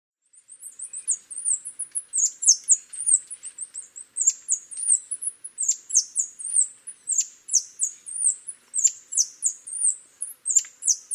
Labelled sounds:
Perija Brushfinch (Arremon perijanus)
- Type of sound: song
- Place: San Antonio area, Perija, Cesar, Colombia
- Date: 2021-11-12 11:30